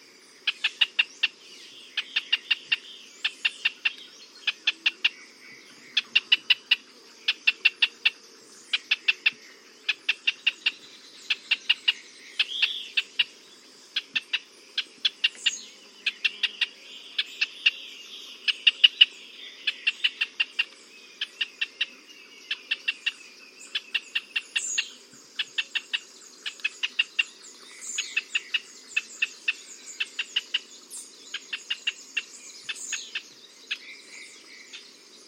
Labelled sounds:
Pinto's Spinetail (Synallaxis infuscata)
- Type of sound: call